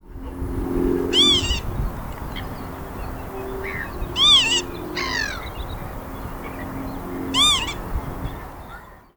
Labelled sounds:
Northern Lapwing (Vanellus vanellus)
- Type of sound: call
- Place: Great Britain (near Llanelli), Carmarthenshire, Wales, United Kingdom
- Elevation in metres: 10
- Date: 2021-05-26 12:44